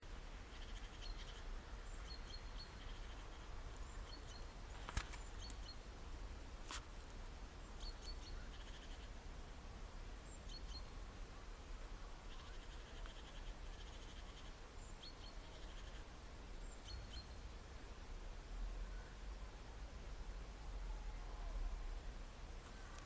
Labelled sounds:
Great Tit (Parus major)
- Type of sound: call
- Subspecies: major
- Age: adult
- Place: Kowalski Leszek. Usługi transportowe (near Kęty), Powiat oświęcimski, Małopolskie, Poland
- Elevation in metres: 280
- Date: 2022-01-23 15:30